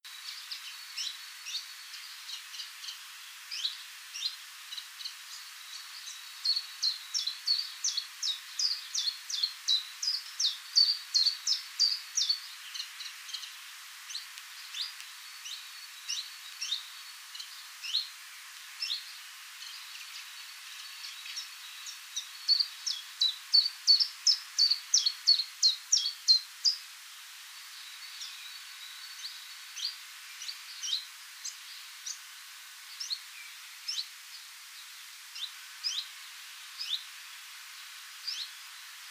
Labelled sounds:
Common Chiffchaff (Phylloscopus collybita)
- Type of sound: song
- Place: Arnhem, Arnhem, Gelderland, Netherlands
- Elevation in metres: 10
- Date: 2016-03-29 07:46